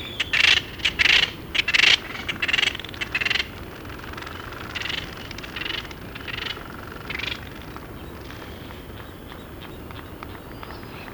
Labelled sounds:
Black Noddy (Anous minutus)
- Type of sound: call